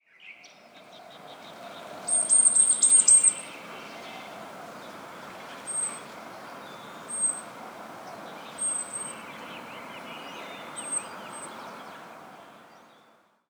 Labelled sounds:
Japanese Tit (Parus minor)
- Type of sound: alarm call, call
- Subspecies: minor
- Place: Tianlin Community, Shanghai, China
- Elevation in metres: 10
- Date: 2023-03-02 08:00